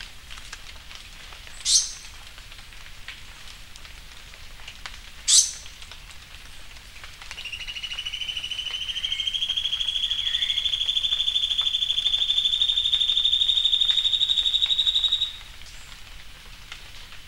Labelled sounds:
Black-cheeked Gnateater (Conopophaga melanops)
- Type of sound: call, song
- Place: Ubatuba - Folha Seca road, Sao Paulo, Brazil
- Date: 2004-07-23 07:30
- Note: ID certainty 100%. (Archiv. tape 322 side B track 41 seq. C)